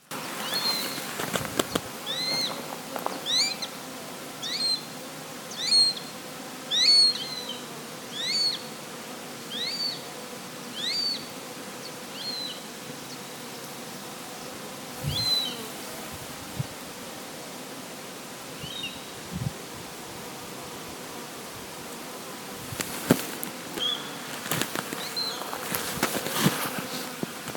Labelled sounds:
Harris's Hawk (Parabuteo unicinctus)
- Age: juvenile
- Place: PN La Campana, Chile
- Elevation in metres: 800
- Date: 2019-10-02 11:00
- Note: La grabación fue normalizada